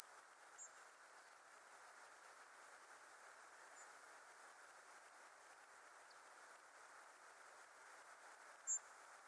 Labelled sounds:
Hawfinch (Coccothraustes coccothraustes)
- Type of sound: nocturnal flight call
- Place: Marais de Moïsan, Messanges, Landes, Nouvelle-Aquitaine, France
- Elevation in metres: 0
- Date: 2021-10-22 01:05